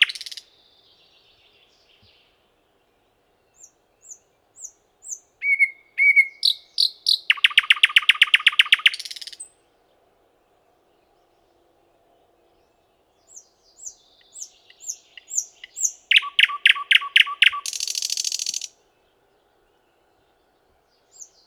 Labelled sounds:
Thrush Nightingale (Luscinia luscinia)
- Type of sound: song